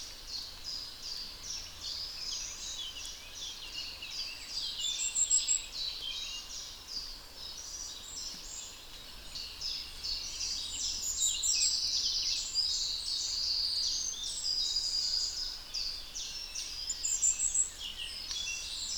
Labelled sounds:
Common Firecrest (Regulus ignicapilla)
- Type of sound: song